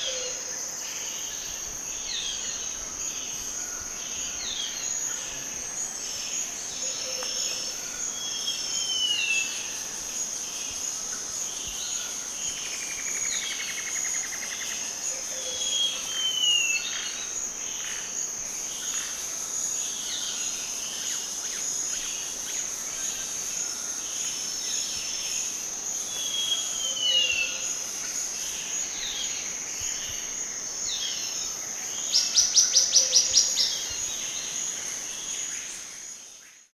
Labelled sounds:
Plain Xenops (Xenops minutus)
- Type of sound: song